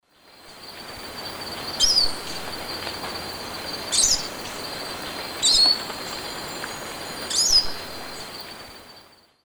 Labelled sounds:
Olivaceous Siskin (Spinus olivaceus)
- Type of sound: call
- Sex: male
- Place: Napo: km 11.6 Narupa-Loreto road, Ecuador
- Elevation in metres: 1350
- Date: 1998-08-04